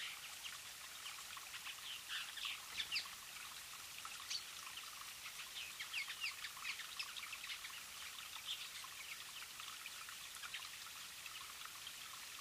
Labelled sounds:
Common Linnet (Linaria cannabina)